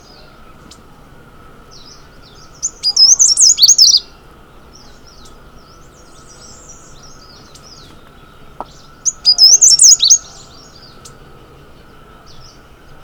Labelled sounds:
Grey-hooded Warbler (Phylloscopus xanthoschistos)
- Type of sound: call
- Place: Hanumangarhi Nainital Uttarakhand, India
- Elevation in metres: 1900
- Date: 2020-04-12 07:00